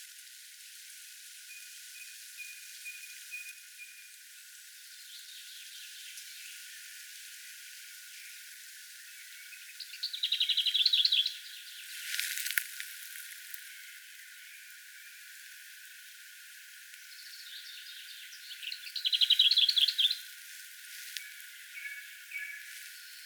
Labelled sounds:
Lesser Whitethroat (Curruca curruca)
- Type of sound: song